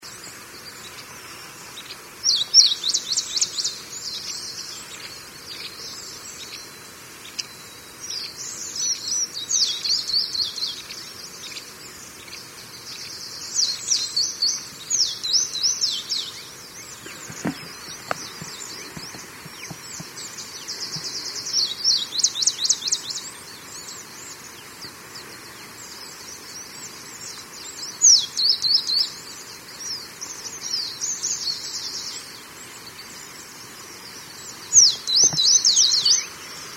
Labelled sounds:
Yellow-breasted Brushfinch (Atlapetes latinuchus)
- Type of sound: song
- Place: Zamora-Chinchipe: Quebrada Calderón, upper Río Isimanchi, Cordillera Las Lagunillas, Ecuador
- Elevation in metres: 3050
- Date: 1992-11-13 06:00